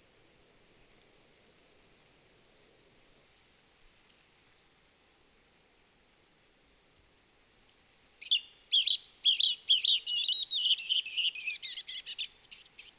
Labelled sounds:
Yellow-legged Thrush (Turdus flavipes)
- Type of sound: song